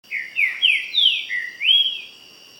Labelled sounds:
Green-winged Saltator (Saltator similis)
- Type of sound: song
- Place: Foz do Iguaçu, Foz do Iguaçu, Paraná, Brazil
- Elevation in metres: 180
- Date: 2017-09-22 08:35